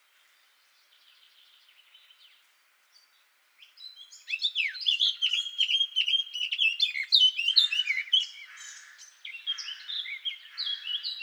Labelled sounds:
Eurasian Blackcap (Sylvia atricapilla)